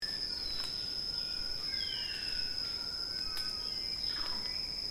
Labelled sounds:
Red-tailed Ant Thrush (Neocossyphus rufus)
- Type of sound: song
- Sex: male
- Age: adult
- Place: Mbam et Djerem National Park, WCS research station for Chimpanzee studies, main camp, Cameroon
- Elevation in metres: 750
- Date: 2019-03-04 07:00
- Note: Heard on forest interior near the ground, there were many insectivorous birds, so I think that it was taking part of a mixed flock. Recording distance was 15 meters